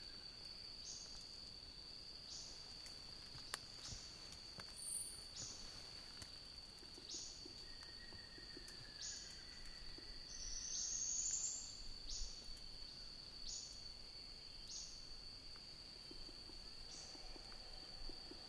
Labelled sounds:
Plain Antvireo (Dysithamnus mentalis)